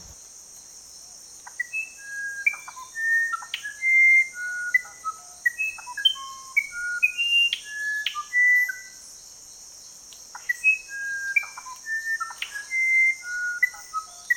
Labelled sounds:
Musician Wren (Cyphorhinus arada)
- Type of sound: song
- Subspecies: modulator
- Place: Linha C-01, Brazil
- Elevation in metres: 100
- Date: 2023-12-30 10:30